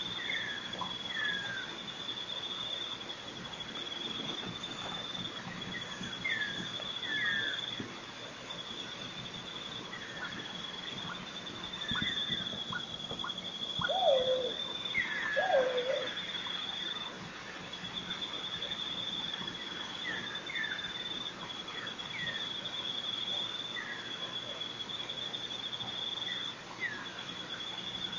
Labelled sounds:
Pauraque (Nyctidromus albicollis)
- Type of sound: calls? song?